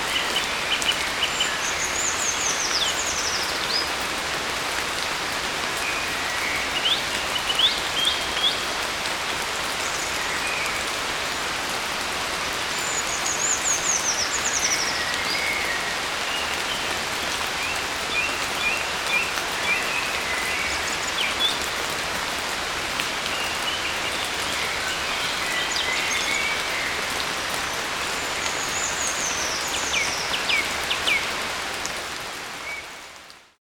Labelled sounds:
Eurasian Treecreeper (Certhia familiaris)
- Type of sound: song